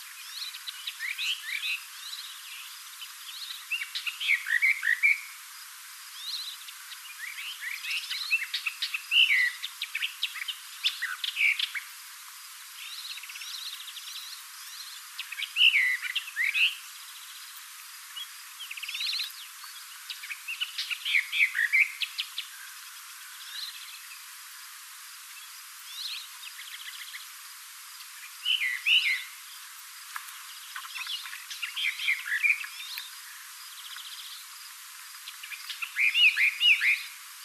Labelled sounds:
Western Orphean Warbler (Curruca hortensis)
- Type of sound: song